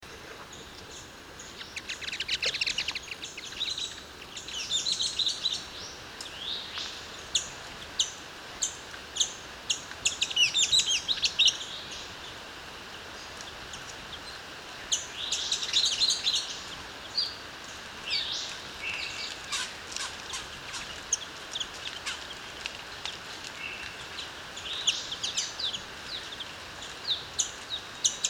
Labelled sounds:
Strong-billed Honeyeater (Melithreptus validirostris)
- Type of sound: song
- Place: Moina, Kentish Council, Tasmania, Australia
- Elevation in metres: 650
- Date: 2020-06-27 10:00
- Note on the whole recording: About 10 bird foraging in the canopy